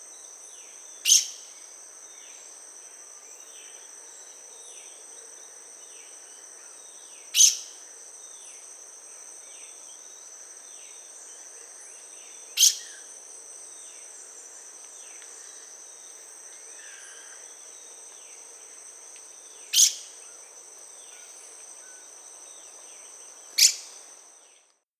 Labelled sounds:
Olivaceous Flatbill (Rhynchocyclus olivaceus)
- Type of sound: call
- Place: Achiote Road, Colón Province, Panama
- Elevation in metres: 30
- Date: 2019-01-26 11:00